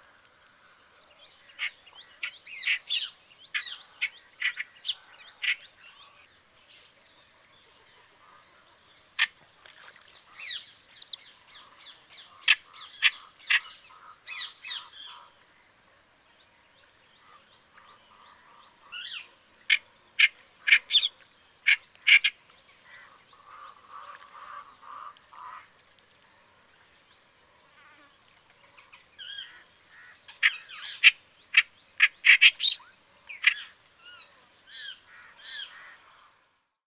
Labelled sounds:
Clamorous Reed Warbler (Acrocephalus stentoreus)
- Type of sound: song